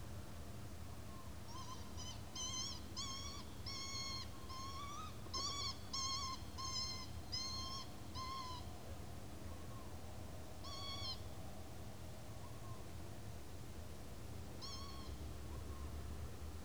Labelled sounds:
Northern Lapwing (Vanellus vanellus)
- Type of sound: call, flight call, nocturnal flight call
- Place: Arrondissement de la Rochelle (near Saint-Xandre), Charente-Maritime, Nouvelle-Aquitaine, France
- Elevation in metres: 20
- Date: 2024-02-28 04:06